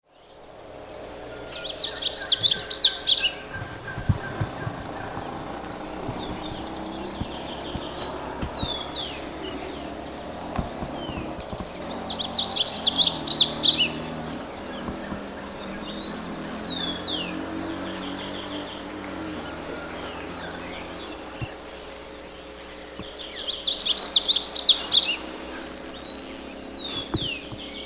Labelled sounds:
Goldman's Warbler (Setophaga goldmani)
- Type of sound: song
- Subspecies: goldmani
- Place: unicornio azul, Guatemala
- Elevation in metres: 3000
- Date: 2011-04-10 15:00